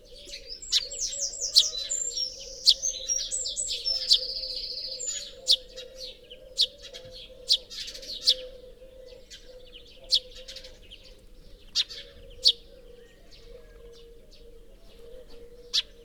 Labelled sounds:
Eurasian Tree Sparrow (Passer montanus)
- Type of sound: call